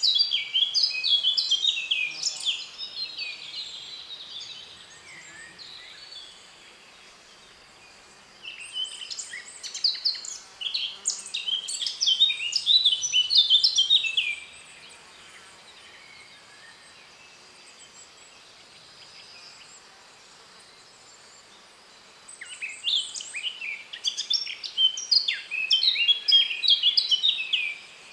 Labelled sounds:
Eurasian Blackcap (Sylvia atricapilla)
- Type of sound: song